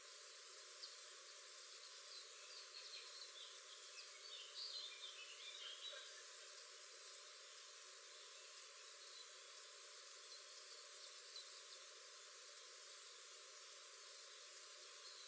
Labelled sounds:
Eurasian Blackcap (Sylvia atricapilla)
- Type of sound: song
- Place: Bobingen / Schwettinger -in Bayern, Germany
- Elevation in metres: 516
- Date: 2018-07-19